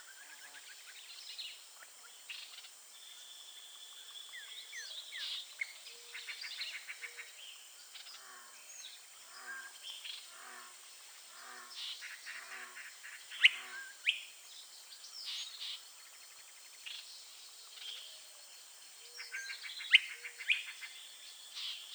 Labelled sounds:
Brown-crested Flycatcher (Myiarchus tyrannulus)